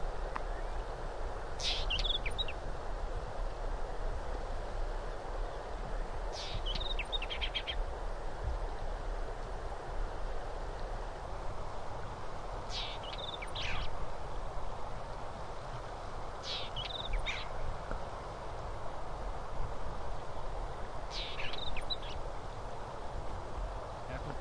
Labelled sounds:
Atlas Wheatear (Oenanthe seebohmi)
- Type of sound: song